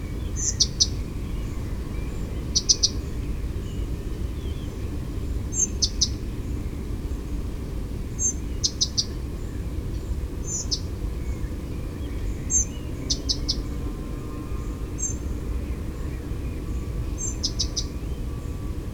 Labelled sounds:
Spotted Flycatcher (Muscicapa striata)
- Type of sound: call
- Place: Leno, Provincia di Brescia, Lombardia, Italy
- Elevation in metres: 70
- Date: 2022-05-28 04:00
- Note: 3:50 am